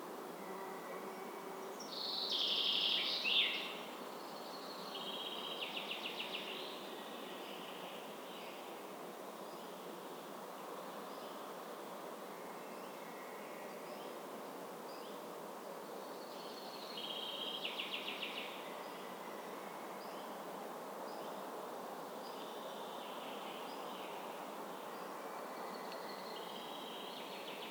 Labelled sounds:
Common Chaffinch (Fringilla coelebs)